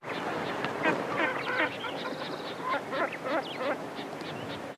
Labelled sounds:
Puna Ibis (Plegadis ridgwayi)
- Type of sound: call
- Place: Junin Lake, Junín, Peru
- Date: 2008-08-01 06:30
- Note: ID certainty 100%. (Archiv. tape 535 side A track 18 seq. A)